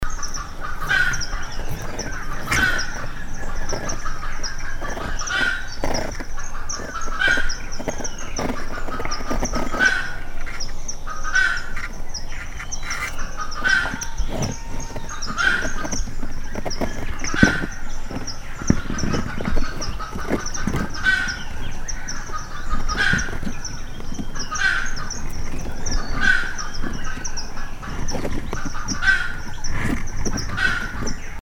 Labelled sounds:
Red Junglefowl (Gallus gallus)
- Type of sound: call
- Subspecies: gallus
- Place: Seima Biodiversity Conservation Area - trails behind HQ, Cambodia
- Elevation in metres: 150
- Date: 2012-03-20 10:00
- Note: Quite a long series of natural calls. Not seen